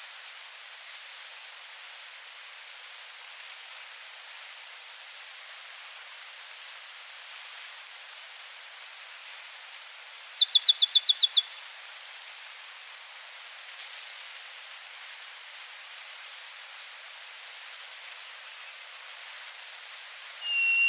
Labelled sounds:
Bachman's Sparrow (Peucaea aestivalis)
- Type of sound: song